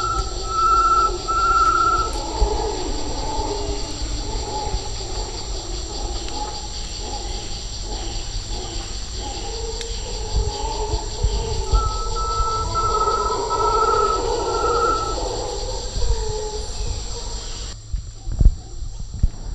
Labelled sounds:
Great Tinamou (Tinamus major)
- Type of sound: song